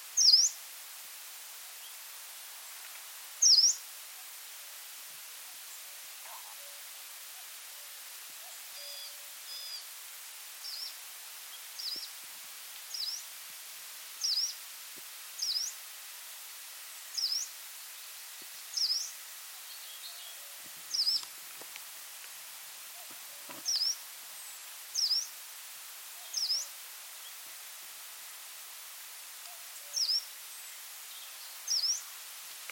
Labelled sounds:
Yellow-browed Warbler (Phylloscopus inornatus)
- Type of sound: call